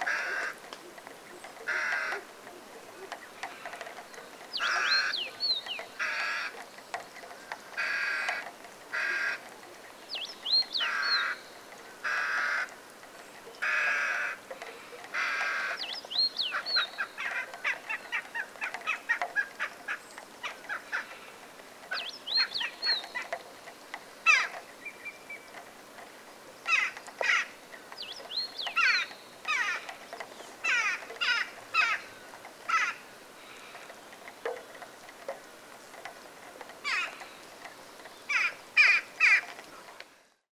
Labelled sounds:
Daurian Jackdaw (Coloeus dauuricus)
- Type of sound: call
- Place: Bei Zha Forest Reserve, Nangqian, Qinghai, China
- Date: 2019-07-14 09:30